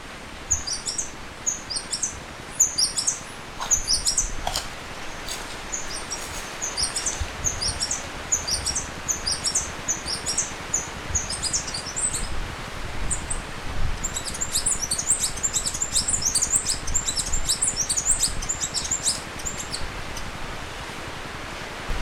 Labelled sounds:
Pearly-breasted Conebill (Conirostrum margaritae)
- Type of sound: song
- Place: Manacapuru, Amazonas, Brazil
- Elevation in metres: 10
- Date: 2016-10-22 16:00